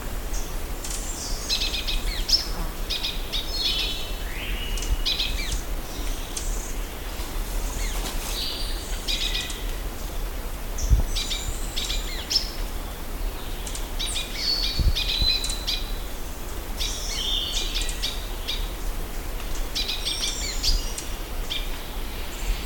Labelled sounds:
Orange-bellied Euphonia (Euphonia xanthogaster)